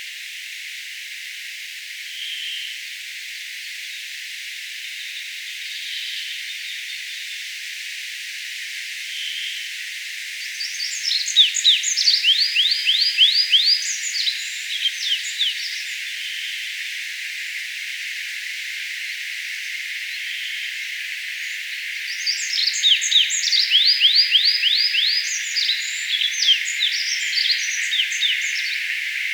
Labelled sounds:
Olive-backed Pipit (Anthus hodgsoni)
- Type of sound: song